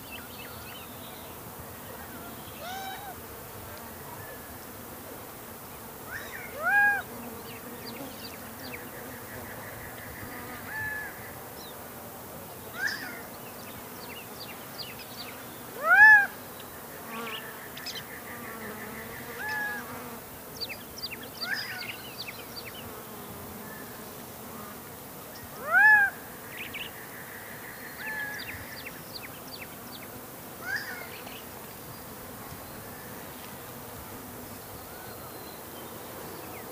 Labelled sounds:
Gambel's Quail (Callipepla gambelii)